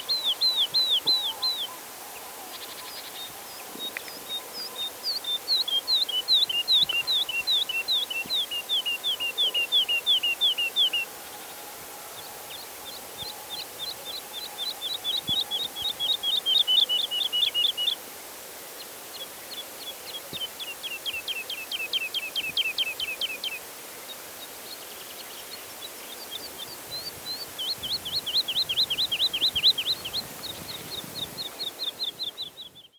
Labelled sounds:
Woodlark (Lullula arborea)
- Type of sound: song